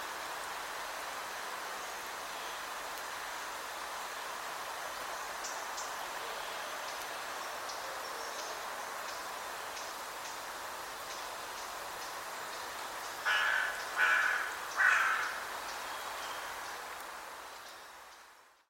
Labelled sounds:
Carrion Crow (Corvus corone)
- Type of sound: call